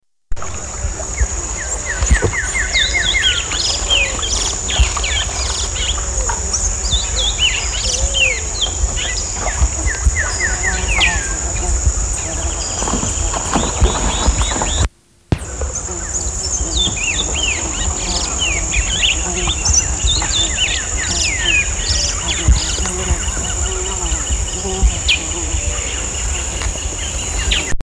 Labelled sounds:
Black-billed Seed Finch (Sporophila atrirostris)
- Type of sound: song
- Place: Cocha Camungo, Manu, Madre de Dios, Peru
- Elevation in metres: 310
- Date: 2007-08-10 08:48